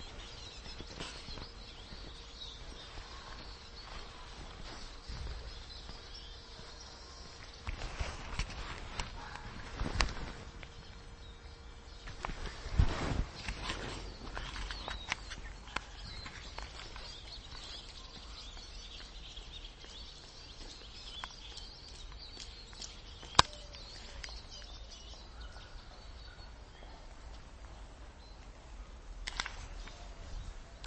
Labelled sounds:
Eurasian Siskin (Spinus spinus)